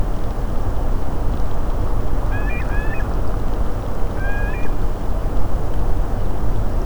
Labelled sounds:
Eurasian Stone-curlew (Burhinus oedicnemus)
- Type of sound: nocturnal flight call
- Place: Arrondissement de Tulle (near Tulle), Corrèze, Nouvelle-Aquitaine, France
- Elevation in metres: 320
- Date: 2024-03-03 23:08
- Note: Enregistrement nocturne 23h08